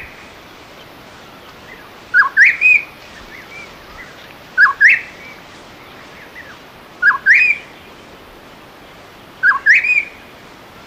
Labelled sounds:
Black-streaked Scimitar Babbler (Erythrogenys gravivox)
- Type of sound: song